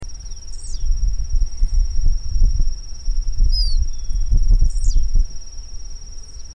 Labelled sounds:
Tawny-bellied Seedeater (Sporophila hypoxantha)
- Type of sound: call
- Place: Campo Grande, Itaiópolis, Santa Catarina, Brazil
- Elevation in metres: 908
- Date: 2009-01-09 08:30